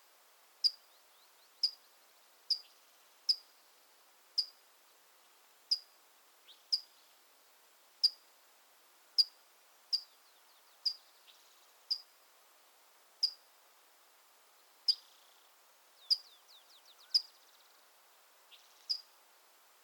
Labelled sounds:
California Towhee (Melozone crissalis)
- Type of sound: call